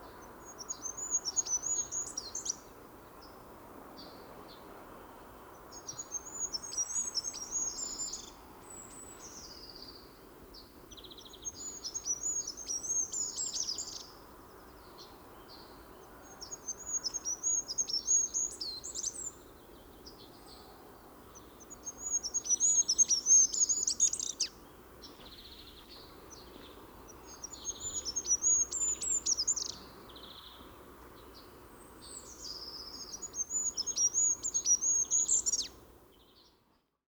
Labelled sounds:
Goldcrest (Regulus regulus)
- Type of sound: song